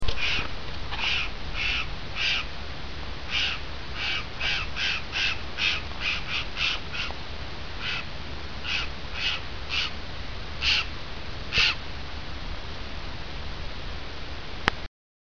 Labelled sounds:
White-throated Magpie-Jay (Calocitta formosa)
- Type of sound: alarm call
- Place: Cosiguina Sur, Chinandega, Nicaragua
- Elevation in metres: 20
- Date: 2011-05-10